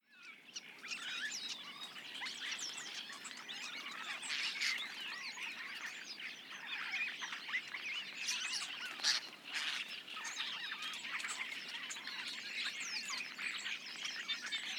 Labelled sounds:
Common Starling (Sturnus vulgaris)
- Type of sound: song
- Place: Hässlö, Västerås, Sweden
- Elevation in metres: 10
- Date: 2015-06-05 03:43
- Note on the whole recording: Noise from a really large flock (several 100) in a large bush out in the reed